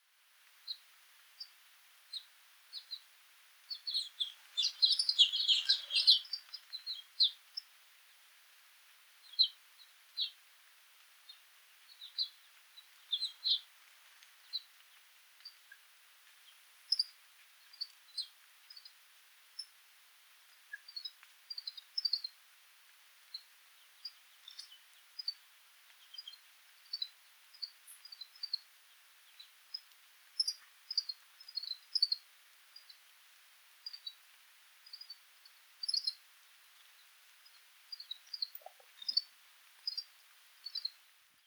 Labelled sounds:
Black-headed Greenfinch (Chloris ambigua)
- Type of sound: call
- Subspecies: ambigua
- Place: Phou Sam Soum (pine forest), Xiangkhouang, Laos
- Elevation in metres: 1800
- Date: 2021-01-18 07:45
- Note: Contact calls by small group feeding in a tree, in the mist. At 0:04 the flock briefly took off, then landed again in the tree